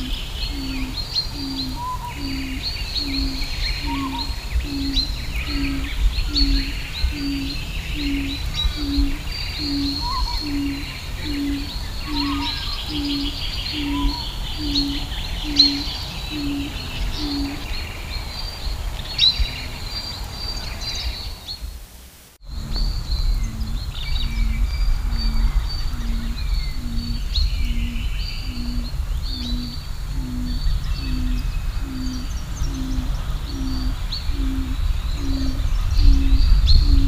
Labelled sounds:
Painted Buttonquail (Turnix varius)
- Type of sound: song